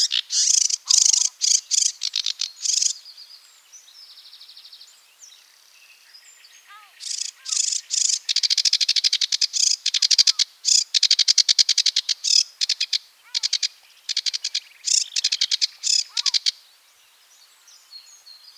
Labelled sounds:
Sedge Warbler (Acrocephalus schoenobaenus)
- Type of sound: song